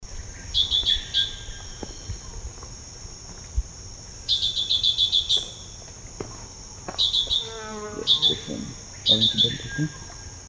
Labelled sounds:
Rose-breasted Chat (Granatellus pelzelni)
- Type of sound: song
- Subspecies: pelzelni
- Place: Iwokrama forest, Atta entrance road, Guyana
- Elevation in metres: 100
- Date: 2012-01-27 11:00
- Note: ATTA Lodge, Iwokrama